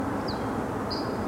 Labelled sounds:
Ortolan Bunting (Emberiza hortulana)
- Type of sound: nocturnal flight call
- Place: Reims, Marne, Grand Est, France
- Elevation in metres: 100
- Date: 2020-08-31 05:00